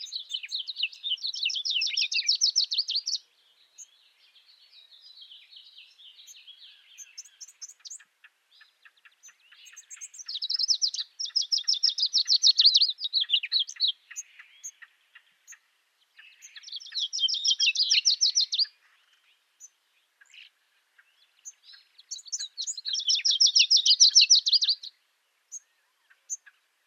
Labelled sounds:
Lucy's Warbler (Leiothlypis luciae)